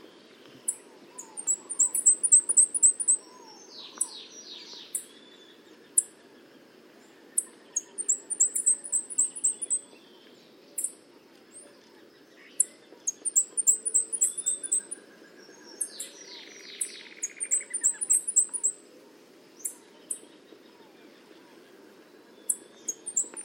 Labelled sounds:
Sao Francisco Sparrow (Arremon franciscanus)
- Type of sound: call, song
- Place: Caetité, state of Bahia, 5 Km south from Brejinho das Ametistas, Brazil
- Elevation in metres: 950
- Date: 2017-03-26 07:30